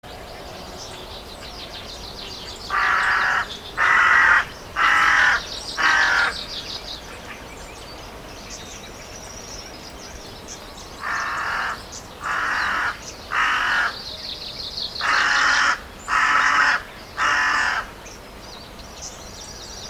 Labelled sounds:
Carrion Crow (Corvus corone)
- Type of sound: call
- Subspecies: orientalis
- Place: Sibirtsevo, Chernigovskiy rayon, Primorskiy kray, Russian Federation
- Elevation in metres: 70
- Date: 2015-05-22 08:00